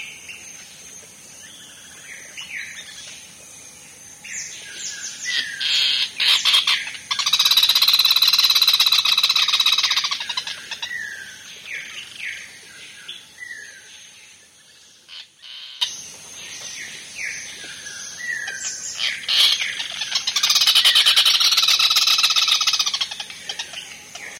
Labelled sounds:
White-bellied Spinetail (Mazaria propinqua)
- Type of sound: song